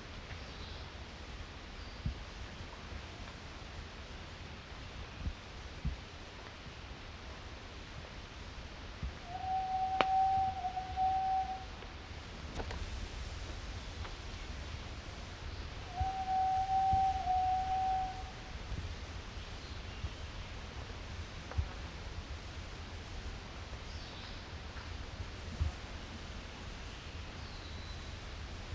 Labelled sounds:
Slaty-breasted Tinamou (Crypturellus boucardi)
- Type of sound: Song